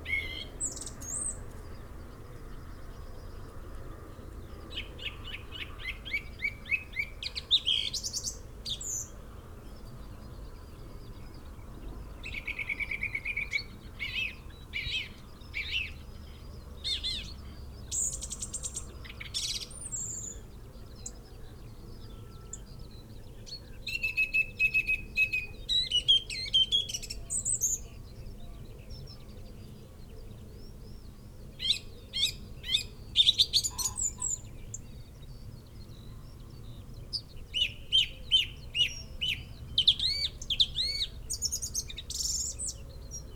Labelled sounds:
Song Thrush (Turdus philomelos)
- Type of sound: song